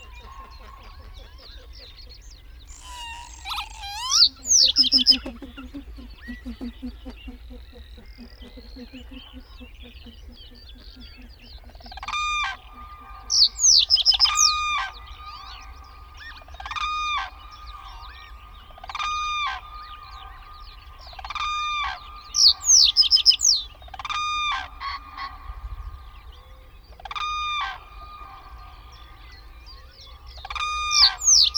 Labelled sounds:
Common Reed Bunting (Emberiza schoeniclus)
- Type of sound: song